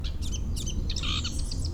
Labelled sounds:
House Wren (Troglodytes aedon)
- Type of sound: song
- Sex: female
- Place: Prairieville (near Delton), Barry County, Michigan, United States
- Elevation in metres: 300
- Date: 2012-05-08 10:00
- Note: Clipped and cleaned example of female house wren song. Background noise filtered out. Female was clearly visible and identified with using unique leg bands by recordist sitting quietly 15m away. Song was given 10 sec after female playback started. Female sang prior to playback, during playback, and after playback. Female sang 3 different song types (for an example of another song type from this female see XC263719). Male was also vocalizing in response to playback. Female was at least 4 years old. Recorded on the day of the female's 2nd egg. Weather sunny and around 65. Song type: "male-intro song"